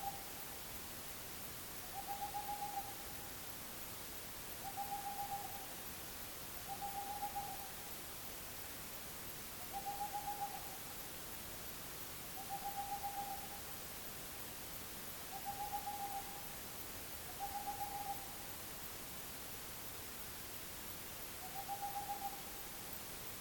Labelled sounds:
Boreal Owl (Aegolius funereus)